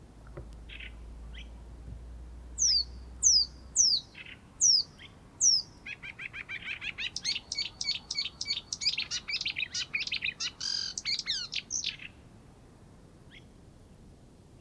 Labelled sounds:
Marsh Warbler (Acrocephalus palustris)
- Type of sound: song
- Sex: male
- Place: Mastrevik kryss, Austrheim, Vestland, Norway
- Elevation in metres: 20
- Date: 2021-06-24 00:30